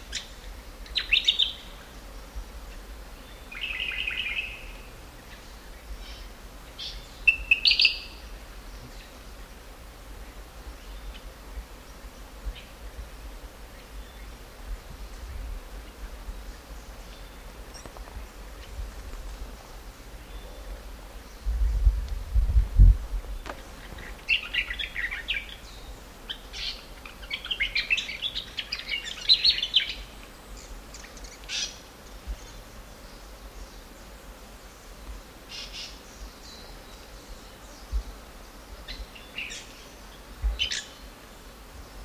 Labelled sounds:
Flame-eared Honeyeater (Lichmera flavicans)